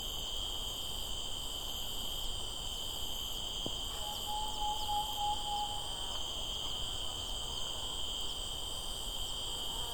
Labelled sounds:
Thrush-like Antpitta (Myrmothera campanisona)
- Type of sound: song
- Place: Sao Gabriel da Cachoeira area, Amazonas, Brazil
- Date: 2006-07-22 16:30
- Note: ID certainty 100%. (Archiv. tape 393 side B track 4 seq. A)